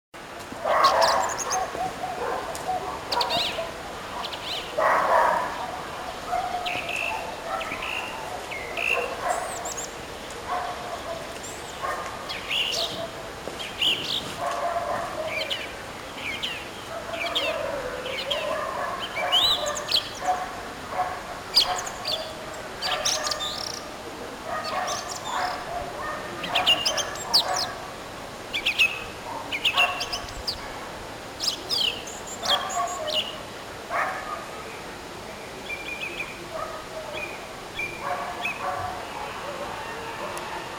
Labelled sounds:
Song Thrush (Turdus philomelos)
- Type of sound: song
- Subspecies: philomelos
- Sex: male
- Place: Toky, Pidvolochys'kyi district, Ternopil's'ka oblast, Ukraine
- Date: 2017-03-13 19:19
- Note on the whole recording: The bird sang in the tree in the garden of a neighbor. But the bird was not seen, because darker